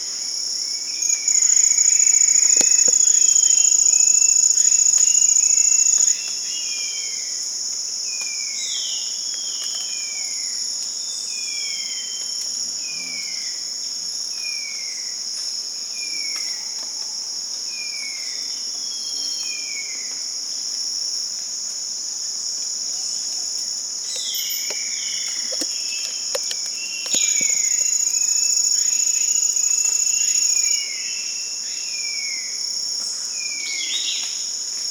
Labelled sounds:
Bronzy Jacamar (Galbula leucogastra)
- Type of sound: song
- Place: Cabo Frio, Amazonas, Brazil
- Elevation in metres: 140
- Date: 2018-06-28 07:57
- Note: Hylophilus ochraceiceps (call), Hylophilus muscicapinus (call), Vireolanius leucotis (call), and Corythopis torquatus (song) in background